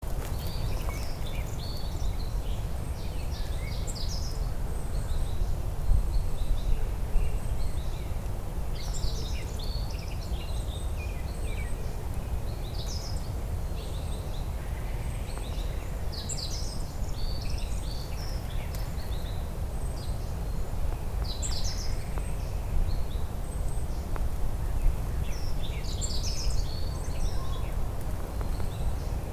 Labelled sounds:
Meadow Bunting (Emberiza cioides)
- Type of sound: song
- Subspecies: weigoldi
- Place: Mikhaylovskiy rayon, Primorskiy kray, Russian Federation
- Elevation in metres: 260
- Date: 2015-04-26 07:30